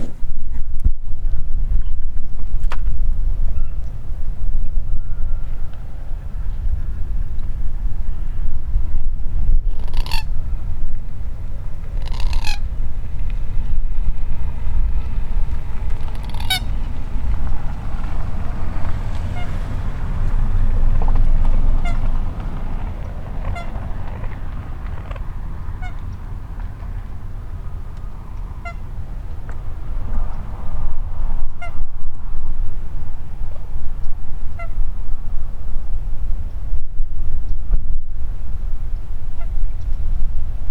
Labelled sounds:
Common Gallinule (Gallinula galeata)
- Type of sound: call